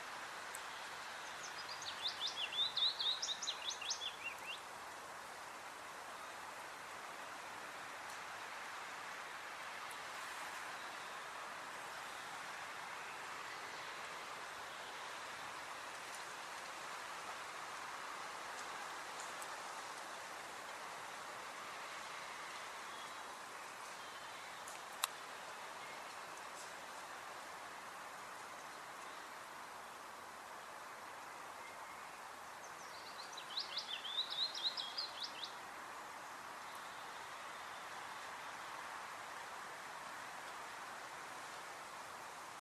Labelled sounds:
Willow Warbler (Phylloscopus trochilus)